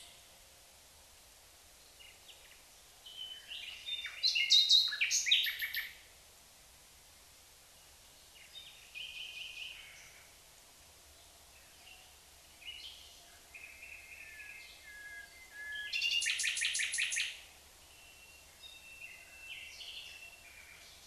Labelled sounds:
Common Nightingale (Luscinia megarhynchos)
- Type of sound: song